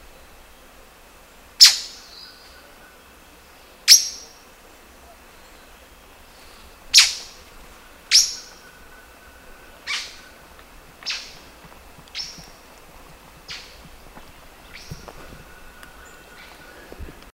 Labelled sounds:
Black-headed Saltator (Saltator atriceps)
- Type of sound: call